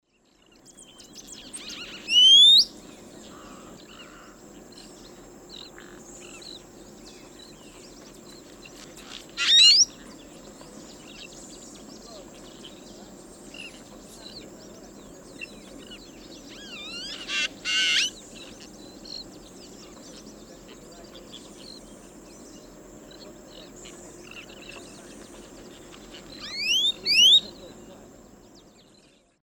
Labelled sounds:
Great-tailed Grackle (Quiscalus mexicanus)
- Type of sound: call
- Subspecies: peruvianus
- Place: Manabí: Pedernales, Ecuador
- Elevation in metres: 30